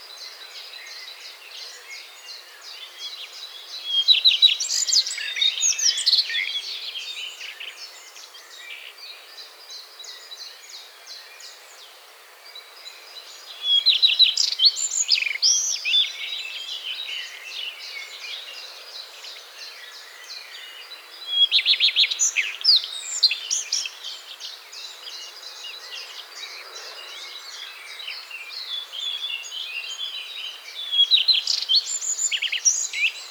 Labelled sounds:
Common Redstart (Phoenicurus phoenicurus)
- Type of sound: song